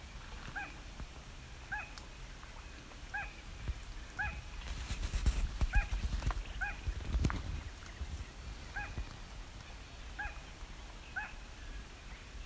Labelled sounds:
Little Crake (Zapornia parva)
- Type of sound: song
- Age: adult
- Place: Uppsala, Uppsala län, Sweden
- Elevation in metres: 40
- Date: 2020-04-03 01:30
- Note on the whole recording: Recording not modified. Calling from reed-beds at the mouth of Finnviken/Tämnaren. Combination of male and female type songs?